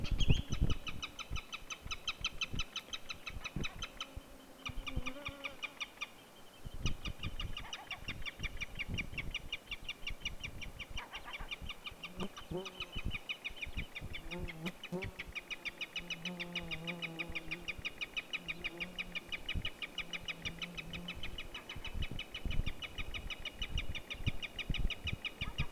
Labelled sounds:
Spotted Redshank (Tringa erythropus)
- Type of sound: alarm call
- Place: Kittilä, Tunturi-Lappi, Lapland, Finland
- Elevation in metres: 190
- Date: 2014-07-11 02:00